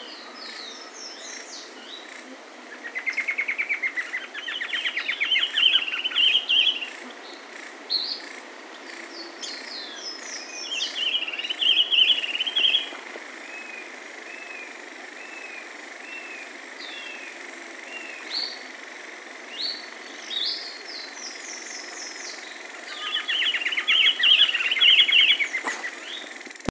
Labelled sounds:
Ashy-headed Greenlet (Hylophilus pectoralis)
- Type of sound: song